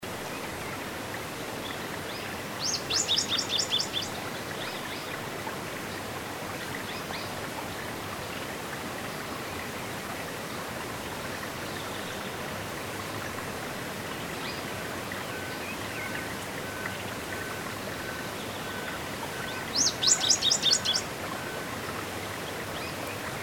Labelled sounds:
White-winged Brushfinch (Atlapetes leucopterus)
- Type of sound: song
- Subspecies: paynteri
- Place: Zamora-Chinchipe: 1 km N Valladolid, Ecuador
- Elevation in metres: 1770
- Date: 2012-08-30 06:25